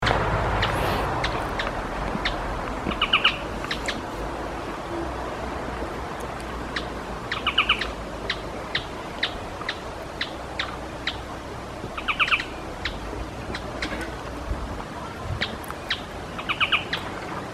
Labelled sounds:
Ochre-flanked Tapaculo (Eugralla paradoxa)
- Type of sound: call, duet, song
- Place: Panguipulli (near Tratraico), Valdivia, Los Ríos, Chile
- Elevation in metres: 220
- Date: 2020-08-03 08:00